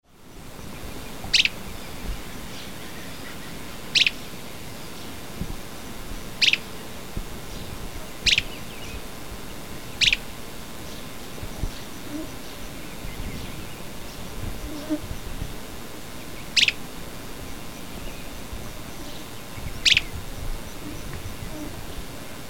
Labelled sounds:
Tawny-crowned Pygmy Tyrant (Euscarthmus meloryphus)
- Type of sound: call
- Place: Santiago del Estero: Caña Seca, 12 km N Destacamento Aybal, PN Copo, Argentina
- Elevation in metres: 160
- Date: 2021-11-12 18:40
- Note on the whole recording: same bird, later reacted to pb of dawn song from W Ecuador